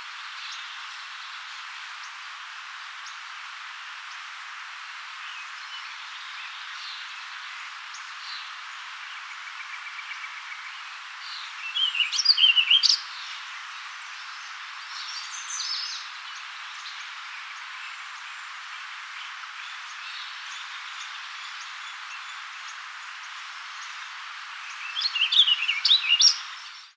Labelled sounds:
Warbling Vireo (Vireo gilvus)
- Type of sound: song